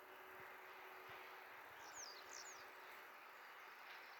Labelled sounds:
Western Yellow Wagtail (Motacilla flava)
- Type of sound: song
- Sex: male
- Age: adult
- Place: Koarnjum, Leeuwarden, Friesland, Netherlands
- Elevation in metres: 0
- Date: 2021-06-17 8:39
- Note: high pass filter, recorded with Samsung Galaxy A40